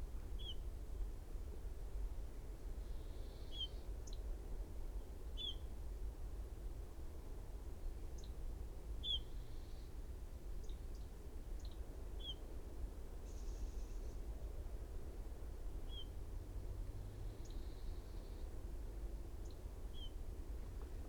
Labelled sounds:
Eurasian Bullfinch (Pyrrhula pyrrhula)
- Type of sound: call